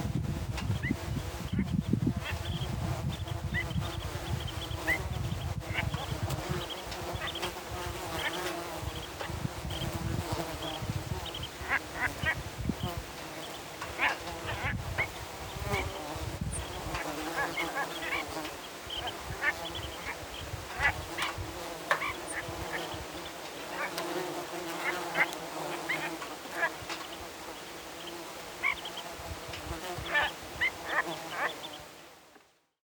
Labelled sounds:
White-faced Ibis (Plegadis chihi)
- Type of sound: call